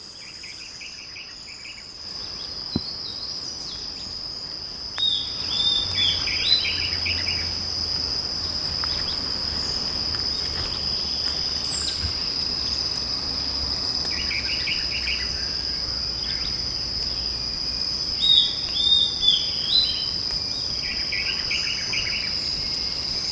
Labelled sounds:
Blue Manakin (Chiroxiphia caudata)
- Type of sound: song
- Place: PP Urugua-i, Misiones, Argentina
- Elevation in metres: 320
- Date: 2018-11-30 07:30